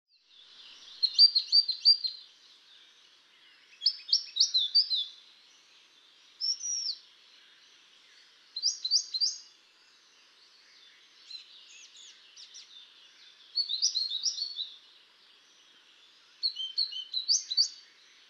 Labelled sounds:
Yellow-throated Woodland Warbler (Phylloscopus ruficapilla)
- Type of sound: song
- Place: Magamba forest reserve, Tanga, Tanzania
- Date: 2019-11-03 05:30